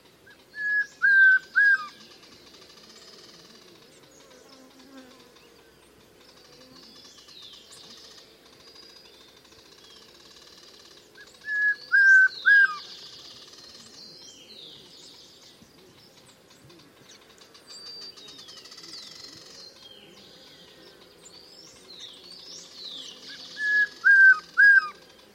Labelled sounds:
Chestnut-crowned Antpitta (Grallaria ruficapilla)
- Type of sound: song
- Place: Porculla Pass, Peru
- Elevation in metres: 1800
- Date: 2015-07-04 08:00